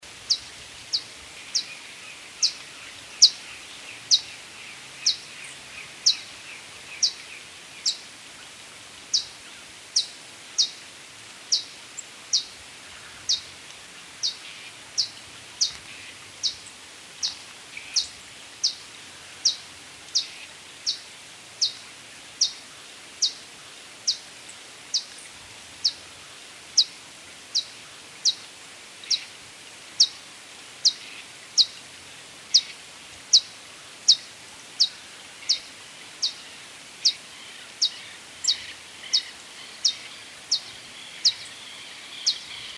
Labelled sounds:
Rufous-collared Sparrow (Zonotrichia capensis)
- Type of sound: alarm call
- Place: Piedra Azul Alto, Puerto Montt, Llanquihue, Los Lagos, Chile
- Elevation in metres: 100
- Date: 2020-02-27 14:20
- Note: DCB 801-11, while mobbing Glaucidium nana